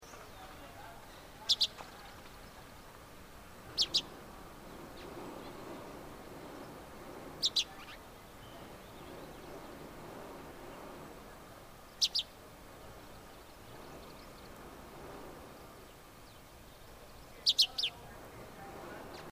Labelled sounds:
Plain-backed Sparrow (Passer flaveolus)
- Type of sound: call
- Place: Bagan, Myanmar
- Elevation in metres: 125
- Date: 2011-01-13 06:45